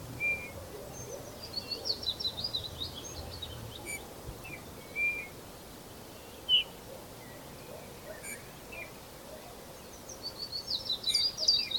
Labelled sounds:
Eurasian Bullfinch (Pyrrhula pyrrhula)
- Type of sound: song